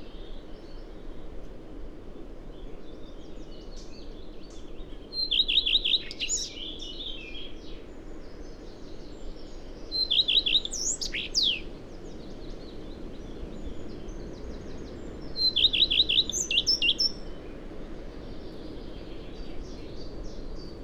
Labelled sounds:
Common Redstart (Phoenicurus phoenicurus)
- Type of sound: song